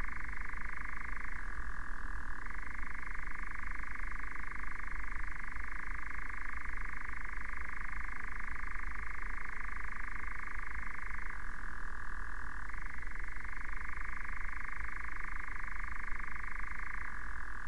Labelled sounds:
European Nightjar (Caprimulgus europaeus)
- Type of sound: song